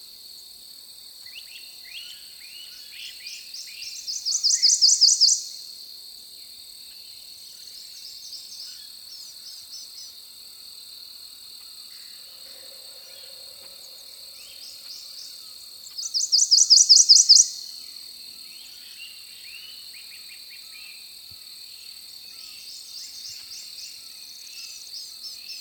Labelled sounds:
Prothonotary Warbler (Protonotaria citrea)
- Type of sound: song